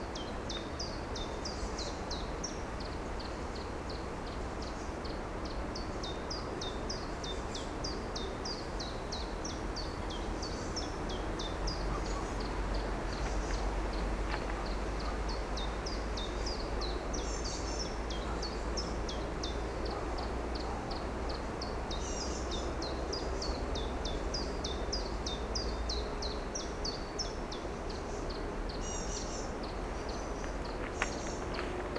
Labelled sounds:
Common Chiffchaff (Phylloscopus collybita)
- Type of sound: song